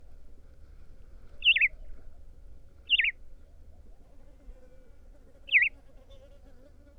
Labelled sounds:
Desert Lark (Ammomanes deserti)
- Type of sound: call
- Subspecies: saturata
- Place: Dhofar Governorate, Oman
- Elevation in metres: 440
- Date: 2018-11-20 09:30